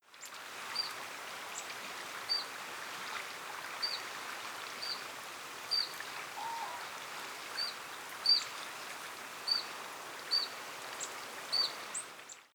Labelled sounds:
Common Chiffchaff (Phylloscopus collybita)
- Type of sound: call
- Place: Yumurtalık Lagünleri Milli Parkı (Halep çamı ormanı), Adana, Turkey
- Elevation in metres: 0
- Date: 2020-12-13 13:55
- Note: High-pass filtered (2000Hz, 6dB). d100 + clippy em272 stereo